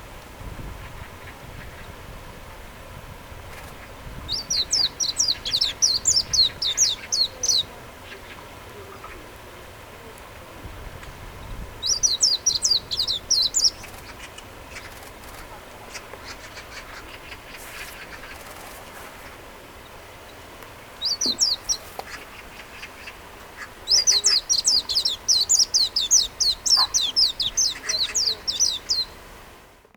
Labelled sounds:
Warbling White-eye (Zosterops japonicus)
- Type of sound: song